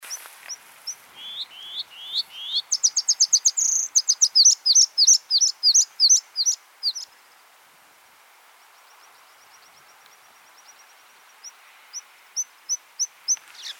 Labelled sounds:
Bluethroat (Luscinia svecica)
- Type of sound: imitation, song
- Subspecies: cyanecula
- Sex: male
- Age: adult
- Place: Castricum, Castricum, Noord-Holland, Netherlands
- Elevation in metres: 0
- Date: 2021-03-25 15:47
- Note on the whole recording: imitating at least Parus (major?), Anthus pratensis, Sylvia communis, Alauda arvensis, Saxicola rubicola. At the moment of recording, Sylvia communis was not present yet (too early in the season)